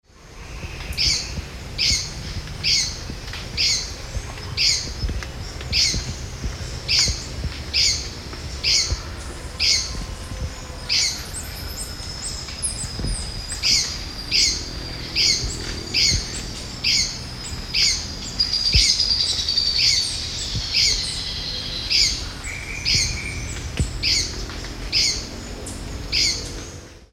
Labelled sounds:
White-whiskered Hermit (Phaethornis yaruqui)
- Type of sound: song
- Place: Pichincha: Milpe, Ecuador
- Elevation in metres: 1000
- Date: 2021-04-16 08:25